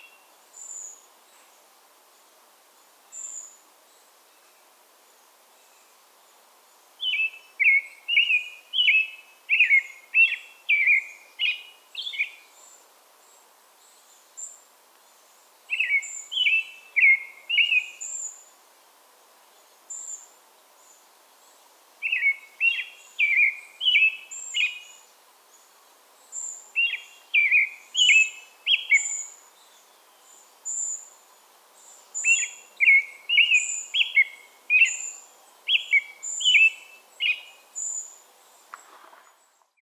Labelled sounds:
American Robin (Turdus migratorius)